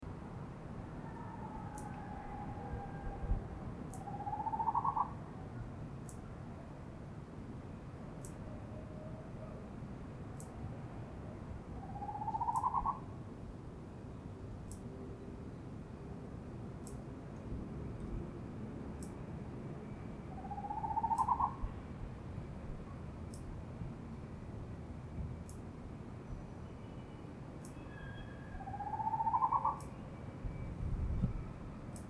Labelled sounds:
Tropical Screech Owl (Megascops choliba)
- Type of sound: song
- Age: adult
- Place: São Paulo, São Paulo, São Paulo, Brazil
- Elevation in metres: 800
- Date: 2021-09-03 22:30
- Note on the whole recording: Recorded with Zoom H1N Handy Recorder. Audacity used for noise reduction and normalization